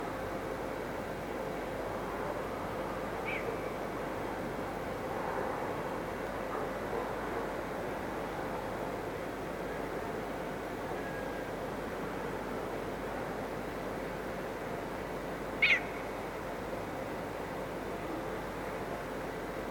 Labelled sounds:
Little Bittern (Ixobrychus minutus)
- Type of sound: nocturnal flight call
- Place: Plaça Vila VNG - Catalunya, Spain
- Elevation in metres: 20
- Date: 2022-08-20 03:15